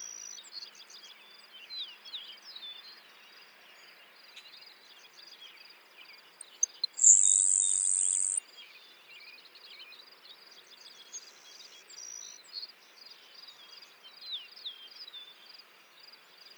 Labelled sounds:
Grasshopper Sparrow (Ammodramus savannarum)
- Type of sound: song